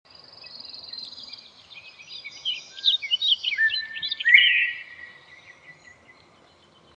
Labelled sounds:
Northern Bobwhite (Colinus virginianus)
- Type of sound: call
- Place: Aiken Gopher Tortoise HP, SC, United States
- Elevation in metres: 150
- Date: 2005-05-29